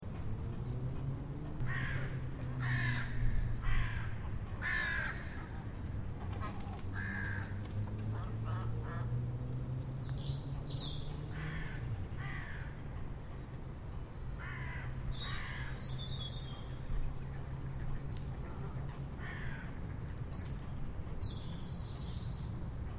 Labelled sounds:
Common Kingfisher (Alcedo atthis)
- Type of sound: call
- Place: Lyon, Rhône, Auvergne-Rhône-Alpes, France
- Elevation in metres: 170
- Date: 2018-11-04 09:30